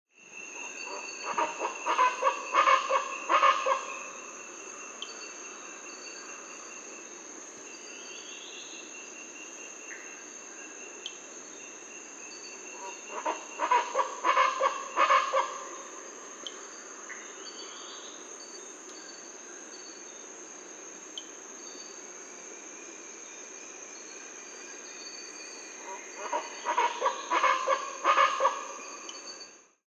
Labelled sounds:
Little Chachalaca (Ortalis motmot)
- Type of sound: call
- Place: Mozeskreek area, W Suriname, Suriname
- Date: 2014-03-13 06:00